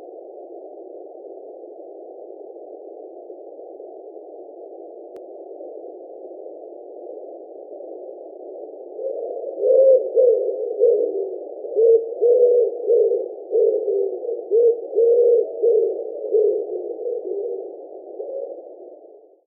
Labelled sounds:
Common Wood Pigeon (Columba palumbus)
- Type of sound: song